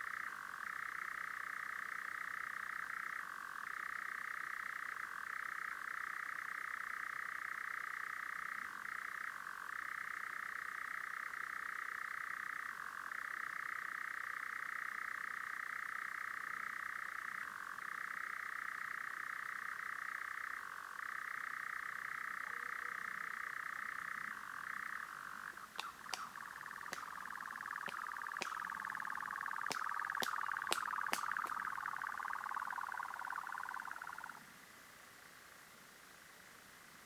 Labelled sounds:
European Nightjar (Caprimulgus europaeus)
- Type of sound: song